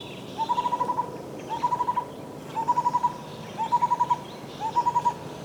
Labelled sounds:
Lineated Barbet (Psilopogon lineatus)
- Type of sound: call
- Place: Bali, Kabupaten Buleleng, Bali, Indonesia
- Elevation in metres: 30
- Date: 2013-10-26 06:30
- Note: bubbling call